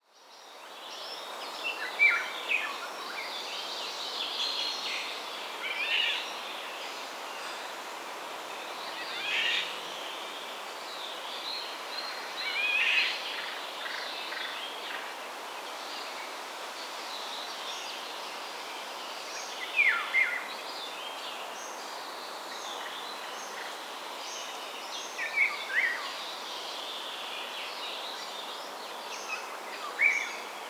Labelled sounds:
Eurasian Golden Oriole (Oriolus oriolus)
- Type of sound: call, song
- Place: Viikki-Vanhankaupunginlahti, Helsinki, Uusimaa, Finland
- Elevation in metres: 0
- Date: 2021-06-21 08:50